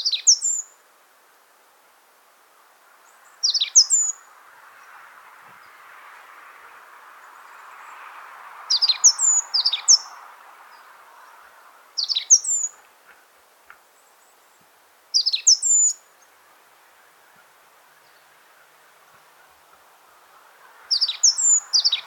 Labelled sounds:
African Blue Tit (Cyanistes teneriffae)
- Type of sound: call